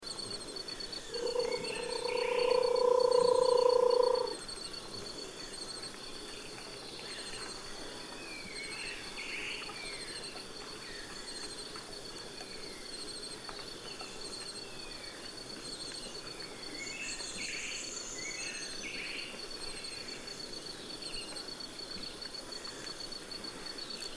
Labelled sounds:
West Peruvian Screech Owl (Megascops roboratus)
- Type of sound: song
- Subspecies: roboratus
- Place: El Chorro, Zamora-Chinchipe, Ecuador
- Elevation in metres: 950
- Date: 2012-04-12 05:45
- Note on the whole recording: song in response to playback from a bird perched ~4m up in a tall tree in secondary scrub